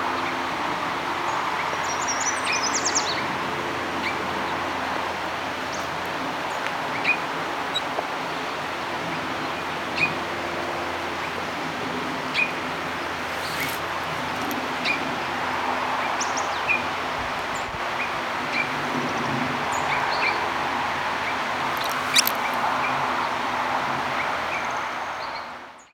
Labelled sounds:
Bullock's Oriole (Icterus bullockii)